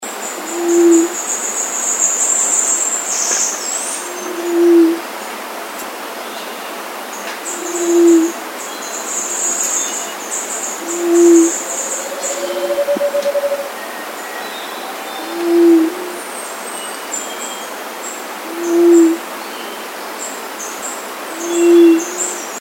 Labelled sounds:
White-throated Quail-Dove (Zentrygon frenata)
- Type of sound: song
- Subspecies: bourcieri
- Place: Tandayapa Bird Lodge, Tandayapa Valley, Pichincha, Ecuador
- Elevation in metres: 1820
- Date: 2003-01-03 08:00
- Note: It's actually two bird singing together, but the second one is much fainter